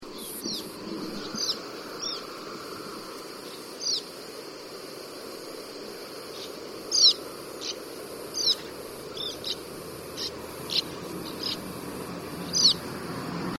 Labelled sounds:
Sand Martin (Riparia riparia)
- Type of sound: flight call
- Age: adult
- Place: Flix, La Ribera d'Ebre, Catalunya, Spain
- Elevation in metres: 40
- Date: 2021-07-24 13:00